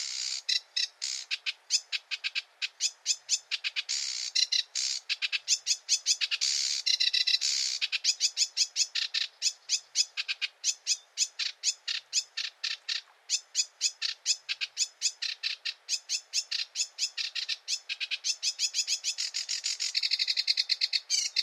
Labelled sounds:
Sedge Warbler (Acrocephalus schoenobaenus)
- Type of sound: song